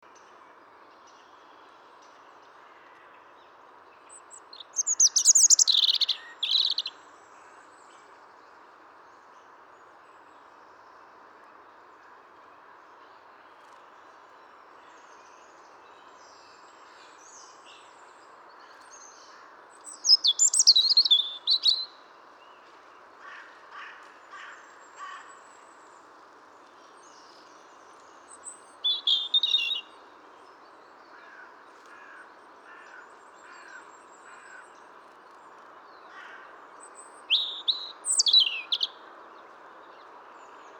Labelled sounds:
European Robin (Erithacus rubecula)
- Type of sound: song
- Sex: male
- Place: Bois de Vincennes, Paris, Île-de-France, France
- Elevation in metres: 60
- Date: 2020-02-15 09:30